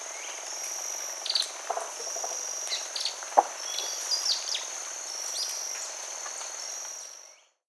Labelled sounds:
White-banded Swallow (Atticora fasciata)
- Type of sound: flight call
- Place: Sani Lodge, Sucumbíos, Ecuador
- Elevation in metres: 240
- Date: 2019-06-15 08:30